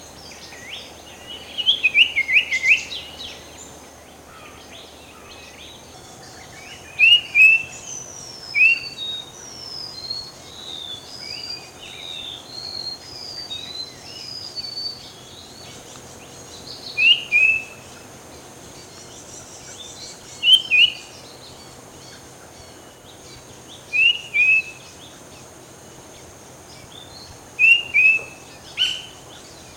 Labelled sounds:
Common Iora (Aegithina tiphia)
- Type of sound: song
- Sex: male
- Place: Peninsular Malaysia (near Kuala Selangor), Selangor, Malaysia
- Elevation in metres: 10
- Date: 1983-03-21 08:50
- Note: One male up in trees, at edge of mangroves next to Selangor River